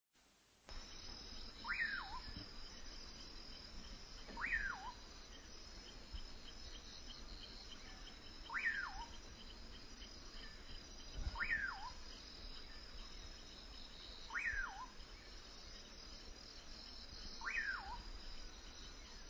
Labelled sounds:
Pauraque (Nyctidromus albicollis)
- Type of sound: call, song
- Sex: female, male
- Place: Santa Cruz, Hotel Fauna y Flora, Buena Vista, Santa Cruz, Bolivia
- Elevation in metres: 380
- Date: 1998-10-09 18:30
- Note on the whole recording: Songs and calls of pauraques of unknown sex. Recorded in open woodland along a dirt road